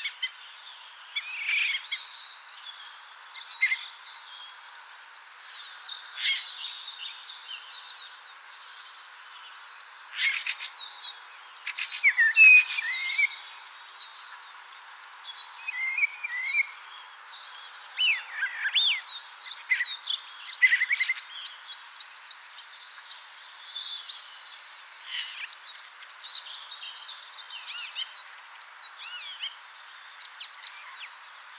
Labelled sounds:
Common Starling (Sturnus vulgaris)
- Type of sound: song